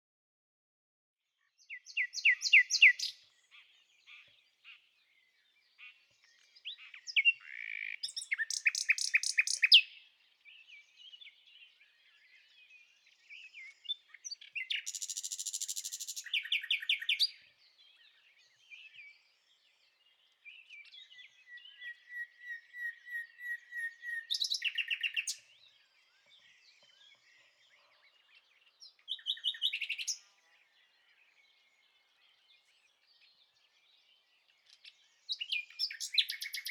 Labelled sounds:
Common Nightingale (Luscinia megarhynchos)
- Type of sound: song
- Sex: male
- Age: adult
- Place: Charigny, Côte-d'Or, Bourgogne-Franche-Comté, France
- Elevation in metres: 440
- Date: 2023-05-05 07:00
- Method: in the hand